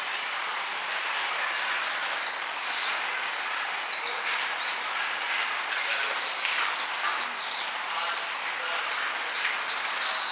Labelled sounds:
Pallid Swift (Apus pallidus)